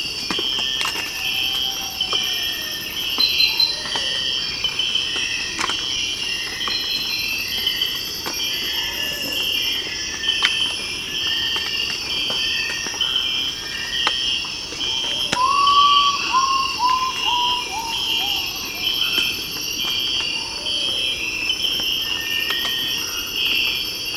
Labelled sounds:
Common Potoo (Nyctibius griseus)
- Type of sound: song